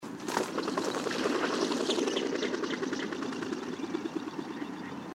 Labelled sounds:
Northern Shoveler (Spatula clypeata)
- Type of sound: flight call
- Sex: female, male
- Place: Estany d'Ivars-Vilasana, El Pla d'Urgell, Catalunya, Spain
- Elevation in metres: 240
- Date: 2018-12-31 14:30
- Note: Male and female taking off. Wingbeats and soft flight calls at 0:02